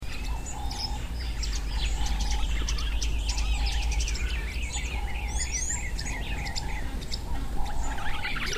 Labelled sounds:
Brown-crowned Tchagra (Tchagra australis)
- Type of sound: Song
- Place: South Luangwa National Park Lodge, Zambia
- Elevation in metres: 520
- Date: 2007-05-02 08:45